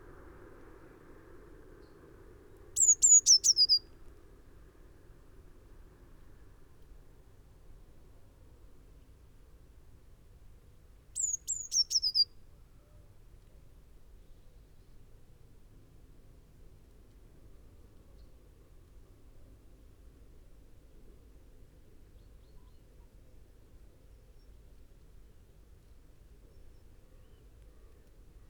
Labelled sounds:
Eurasian Blue Tit (Cyanistes caeruleus)
- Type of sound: call, song
- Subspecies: obscurus
- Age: adult
- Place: Ryedale District, (near Helperthorpe), North Yorkshire, England, United Kingdom
- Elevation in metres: 80
- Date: 2021-01-24 08:45
- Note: Blue tit song ... call ... dpa 4060s in parabolic to MixPre3 ... not edited ... background noise